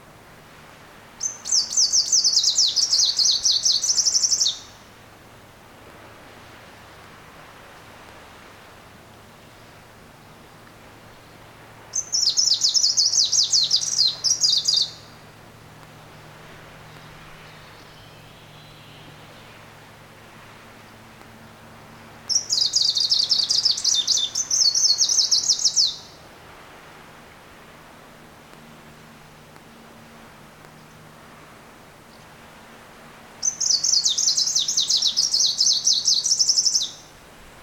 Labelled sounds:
Greenish Warbler (Phylloscopus trochiloides)
- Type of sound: song
- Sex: male
- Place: National Park Jasmund, Rügen (near Lohme), Mecklenburg-Vorpommern, Germany
- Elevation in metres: 60
- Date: 2013-06-13 13:50